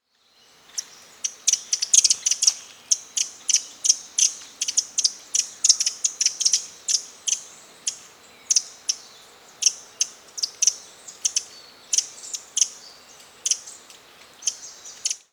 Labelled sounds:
Variegated Fairywren (Malurus lamberti)
- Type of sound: call
- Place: Royal National Park, New South Wales, Australia
- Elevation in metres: 100
- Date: 2011-12-22 07:00
- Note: 'ticking' call